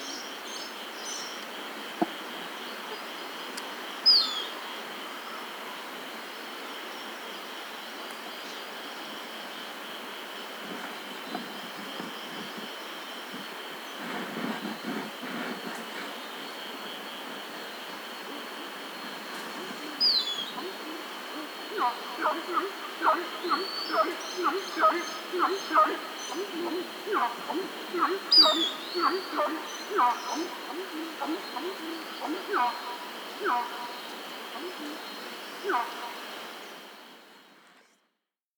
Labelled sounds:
Horned Screamer (Anhima cornuta)
- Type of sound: song